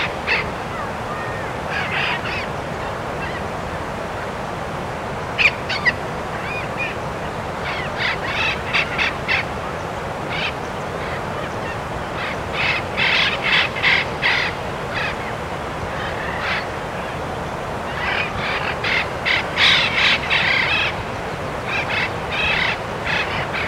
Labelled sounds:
Yellow-eared Parrot (Ognorhynchus icterotis)
- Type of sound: call